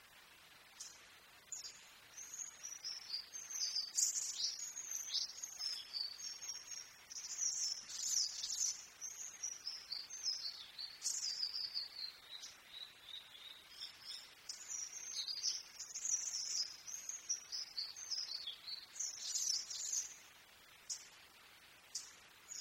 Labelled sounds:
Rufous-browed Flycatcher (Anthipes solitaris)